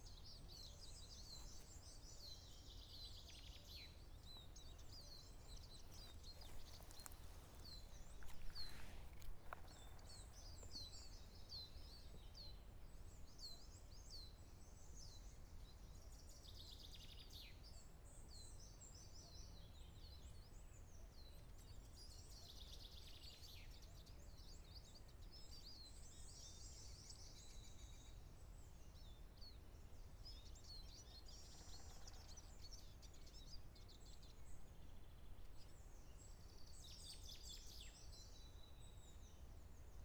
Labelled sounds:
Eurasian Siskin (Spinus spinus)